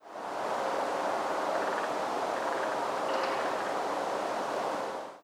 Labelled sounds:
Great Egret (Ardea alba)
- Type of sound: nocturnal flight call
- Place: Tartu, Tartu City, Tartu maakond, Estonia
- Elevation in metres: 70
- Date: 2022-04-26 23:30